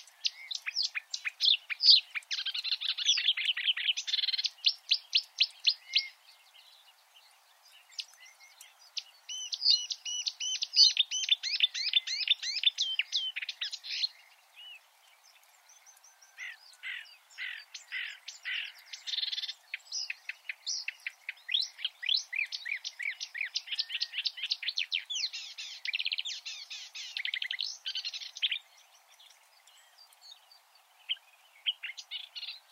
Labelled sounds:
Marsh Warbler (Acrocephalus palustris)
- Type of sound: song